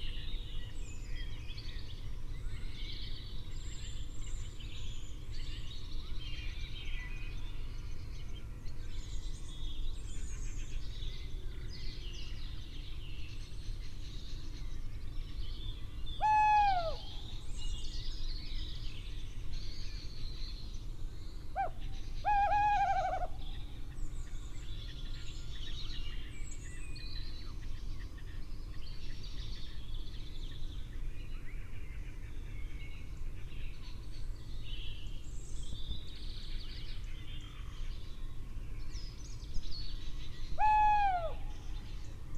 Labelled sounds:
Tawny Owl (Strix aluco)
- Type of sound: call